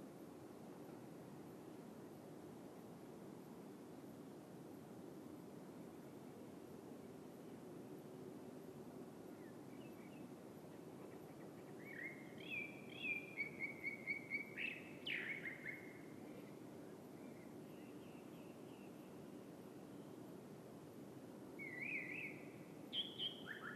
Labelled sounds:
Chinese Blackbird (Turdus mandarinus)